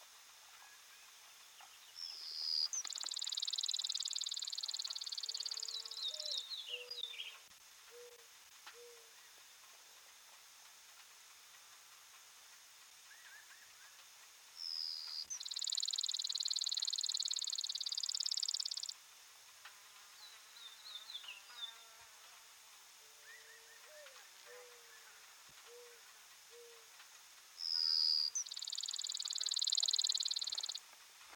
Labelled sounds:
Brewer's Sparrow (Spizella breweri)
- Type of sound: song